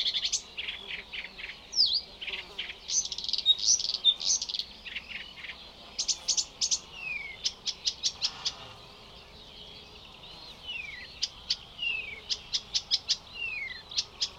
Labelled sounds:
Blyth's Reed Warbler (Acrocephalus dumetorum)
- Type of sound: song